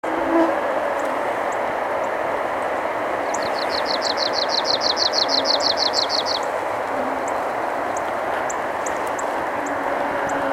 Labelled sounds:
Arctic Warbler (Phylloscopus borealis)
- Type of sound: song
- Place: Momskiy Natsional'nyy Ulus, Sakha Republic, Russian Federation
- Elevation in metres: 1200
- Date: 2021-06-26 08:00